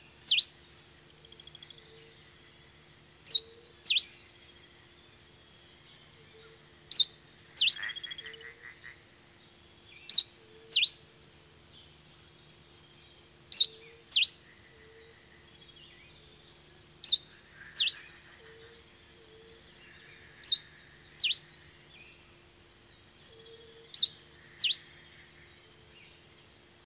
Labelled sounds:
Santa Marta Brushfinch (Atlapetes melanocephalus)
- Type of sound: song